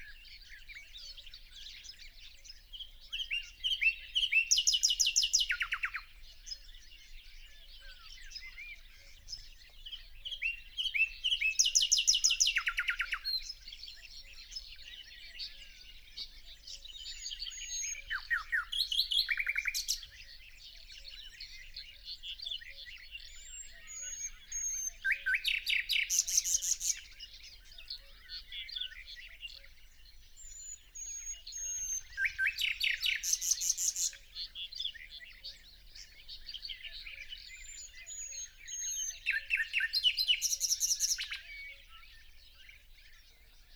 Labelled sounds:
Common Nightingale (Luscinia megarhynchos)
- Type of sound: song